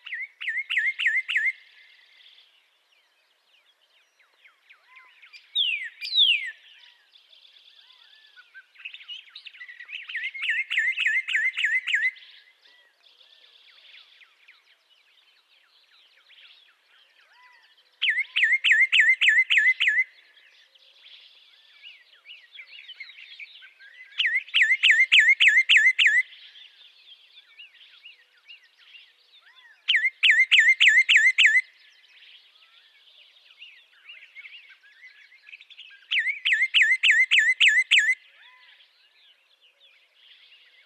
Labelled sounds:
Pyrrhuloxia (Cardinalis sinuatus)
- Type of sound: song